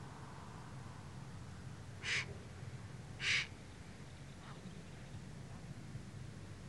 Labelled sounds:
Grey Heron (Ardea cinerea)
- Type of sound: call, nocturnal flight call
- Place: Ballyvoge, Cork, County Cork, Ireland
- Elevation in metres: 50
- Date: 2022-05-28 02:00